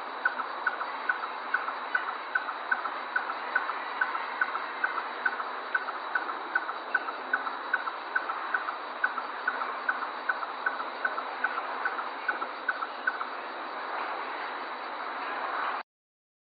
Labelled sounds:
Red-necked Nightjar (Caprimulgus ruficollis)
- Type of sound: song